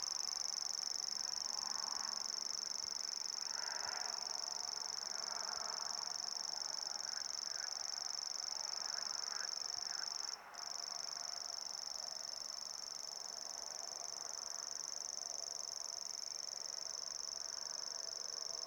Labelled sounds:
Common Grasshopper Warbler (Locustella naevia)
- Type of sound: song
- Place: Greifswald, Mecklenburg-Vorpommern, Germany
- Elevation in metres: 0
- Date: 2020-06-16 23:30